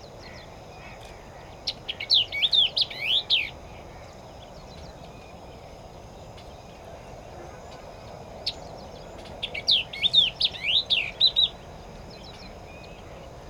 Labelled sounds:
Yellow-eyed Babbler (Chrysomma sinense)
- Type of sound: song